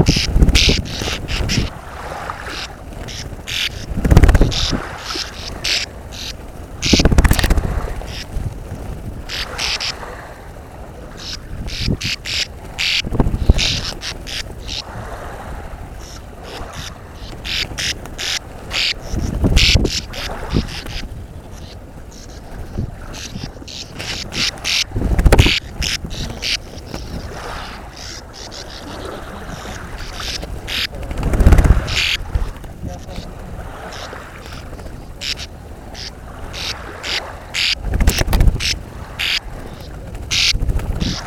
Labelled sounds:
Sand Martin (Riparia riparia)